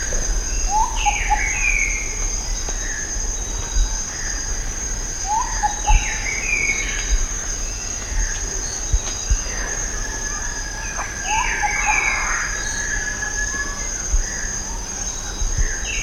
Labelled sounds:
Dusky Pigeon (Patagioenas goodsoni)
- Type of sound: call
- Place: Bilsa Research Station, Ecuador
- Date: 2002-10-10 08:00
- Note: Certainty: 90%. three calls. Habitat: Evergreen foothill forest. Ref: EC06A175